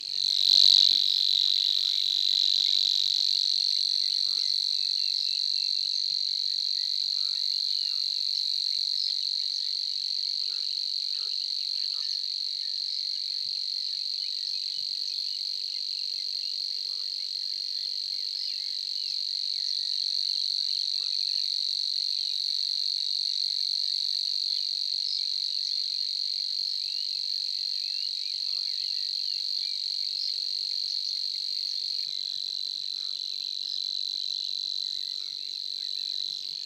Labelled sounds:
Savi's Warbler (Locustella luscinioides)
- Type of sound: song
- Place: Gif-sur-Yvette, Essonne, Île-de-France, France
- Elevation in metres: 70
- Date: 2020-06-20 05:00